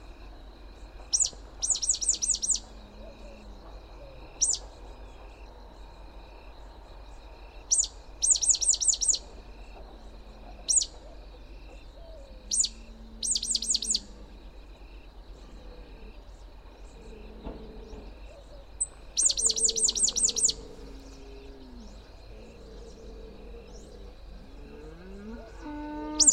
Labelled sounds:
Bridled Sparrow (Peucaea mystacalis)
- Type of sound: song
- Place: Oaxaca, Teotitlan del Valle, Mexico
- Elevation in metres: 1700
- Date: 2015-06-28 07:30
- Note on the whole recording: Wildtronics Cows in background